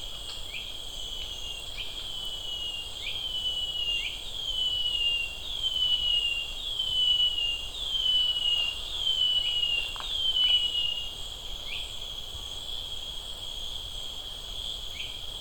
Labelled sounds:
Brown-headed Greenlet (Hylophilus brunneiceps)
- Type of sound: song